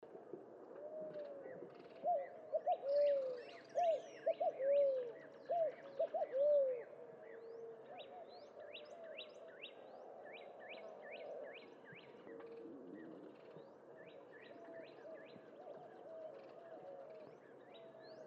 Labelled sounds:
Red-billed Pigeon (Patagioenas flavirostris)
- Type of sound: call, song
- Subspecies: restricta
- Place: Arroyo Uvalama, Álamos, Sonora, Mexico
- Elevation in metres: 400
- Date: 2018-05-10 06:19
- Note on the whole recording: I suspect the growls, e.g., after 0:20, are by the pigeon, otherwise two songs